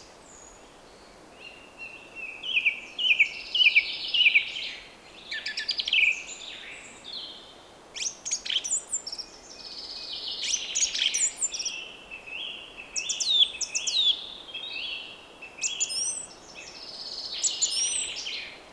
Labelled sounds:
Song Thrush (Turdus philomelos)
- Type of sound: song